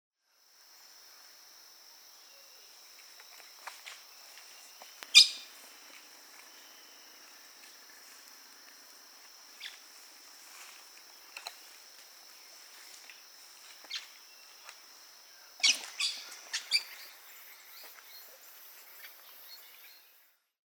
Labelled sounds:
Black-winged Parrot (Hapalopsittaca melanotis)
- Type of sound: call
- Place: Miguelito Pipeline Rd., Cochabamba dept., Bolivia
- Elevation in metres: 1700
- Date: 2016-09-12 08:30
- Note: Response to playback from a pair perched about 8m up in midstory of humid lower subtropical forest